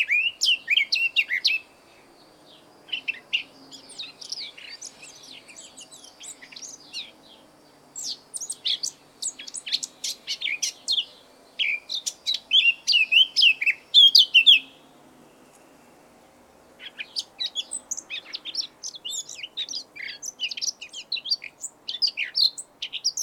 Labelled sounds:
Eurasian Blackcap (Sylvia atricapilla)
- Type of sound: song